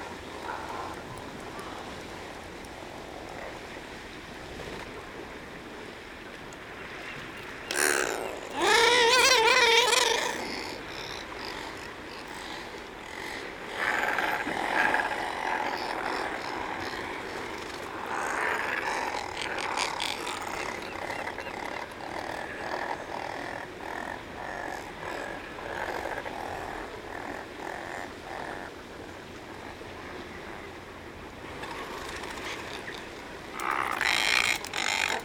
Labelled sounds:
Razorbill (Alca torda)
- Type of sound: call